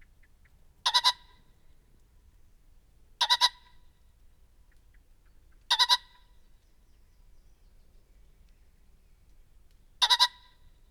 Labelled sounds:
Common Pheasant (Phasianus colchicus)
- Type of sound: call